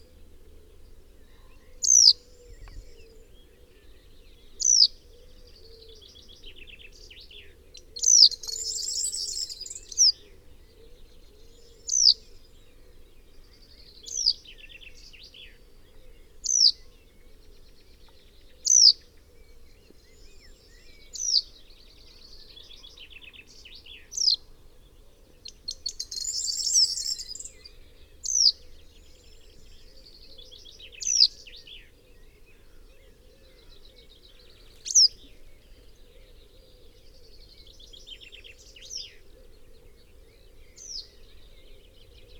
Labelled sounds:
Western Yellow Wagtail (Motacilla flava)
- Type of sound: call
- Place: Ryedale District (near Helperthorpe), North Yorkshire, England, United Kingdom
- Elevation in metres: 80
- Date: 2018-06-01 04:53